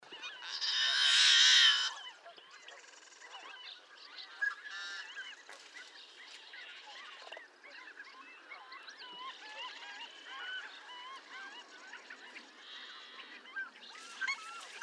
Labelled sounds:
Yellow-headed Blackbird (Xanthocephalus xanthocephalus)
- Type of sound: call, song
- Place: Bear River Migratory Bird Refuge, Box Elder County, UT, United States
- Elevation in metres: 1300
- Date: 2018-06-15 05:57